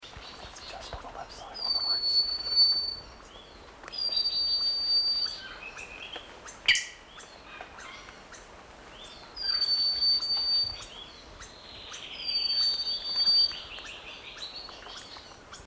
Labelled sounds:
Black-throated Robin (Plesiodryas albonotata)
- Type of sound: song
- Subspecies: griseiventris
- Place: "Ambua Lodge" area, Southern Highlands Province, Papua New Guinea
- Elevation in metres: 2740
- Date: 1996-08-13 11:00
- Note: Reference: NG5: 40:20-42:30